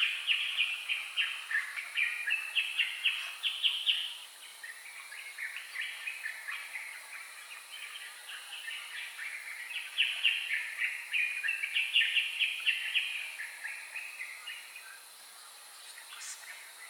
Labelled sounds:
Yellow-whiskered Greenbul (Eurillas latirostris)